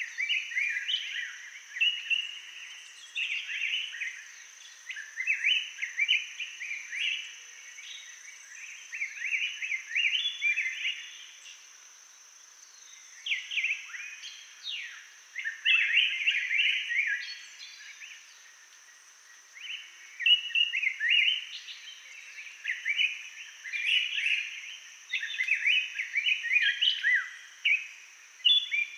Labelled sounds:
Yellow Grosbeak (Pheucticus chrysopeplus)
- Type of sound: song